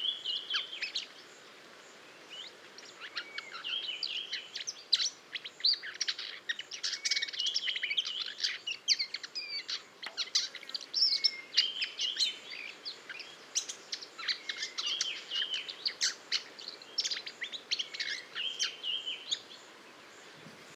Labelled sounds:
Marsh Warbler (Acrocephalus palustris)
- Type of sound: subsong